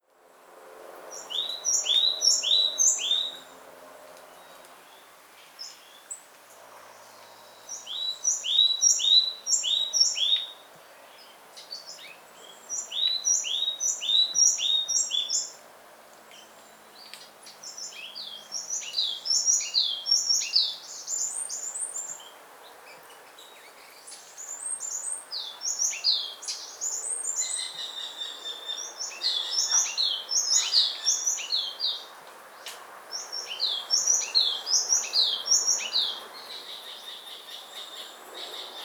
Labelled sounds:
Elegant Tit (Pardaliparus elegans)
- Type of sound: song
- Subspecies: montigenus
- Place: Morong, Bataan, Central Luzon, Philippines
- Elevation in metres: 10
- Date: 2014-02-05 12:00
- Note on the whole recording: Zoom H2n (LoCut, 24/96) Audacity (Highpass filter set at 1000Hz/12dB ; amplification with peak at -6dB)